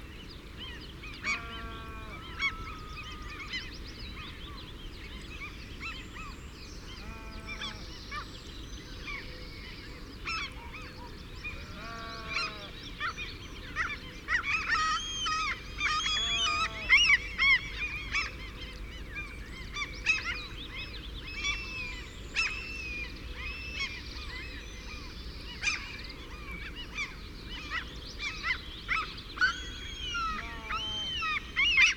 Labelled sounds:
Common Gull (Larus canus)